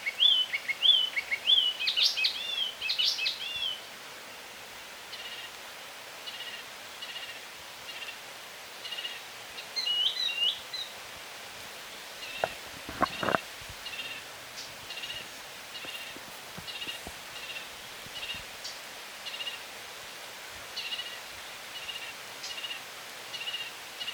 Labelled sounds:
Icterine Warbler (Hippolais icterina)
- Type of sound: song